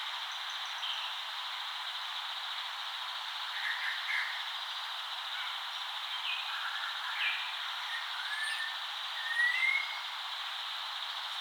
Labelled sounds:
Tanzanian Illadopsis (Illadopsis distans)
- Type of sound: song